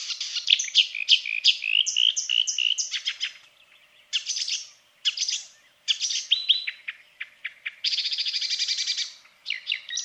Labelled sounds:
Marsh Warbler (Acrocephalus palustris)
- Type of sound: song